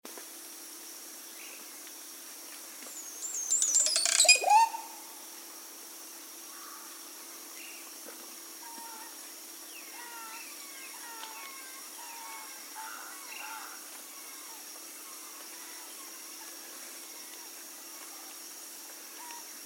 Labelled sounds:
Olive Oropendola (Psarocolius bifasciatus)
- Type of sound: song
- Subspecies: yuracares
- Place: Noaya, Madre de Dios, Peru
- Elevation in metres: 280
- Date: 2005-11-19 16:30
- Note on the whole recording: Natural song from a male about 8-9m up in Cecropia (unaccompanied by other conspecifics) after a thunderstorm at the edge of a clearing